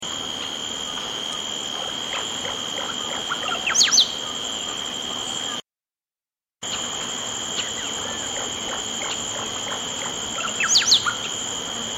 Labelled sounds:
Shiny Cowbird (Molothrus bonariensis)
- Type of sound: song
- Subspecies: bonariensis
- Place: Buena Vista, Santa Cruz, Bolivia
- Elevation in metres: 325
- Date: 1999-08-25 16:18
- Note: A silent interval of 50 seconds was removed. On the grounds of Robin Clark's Hotel Flora y Fauna